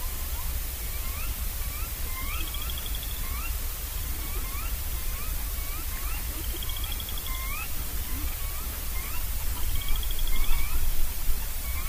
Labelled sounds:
Sora (Porzana carolina)